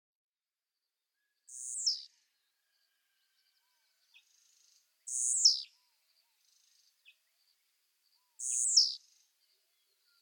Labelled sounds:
Blue-black Grassquit (Volatinia jacarina)
- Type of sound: song
- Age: adult
- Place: La Rinconada, Ocozocoautla de Espinosa, Chiapas, Mexico
- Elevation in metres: 900
- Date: 2013-08-08 14:10
- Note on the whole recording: In the background, a Luscinia ?